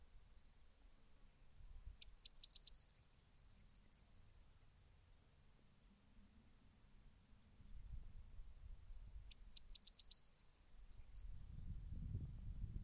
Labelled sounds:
Corn Bunting (Emberiza calandra)
- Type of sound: song
- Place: Ostvorpommern (near Neuenkirchen), Mecklenburg-Vorpommern, Germany
- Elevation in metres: 0
- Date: 2015-05-24 18:00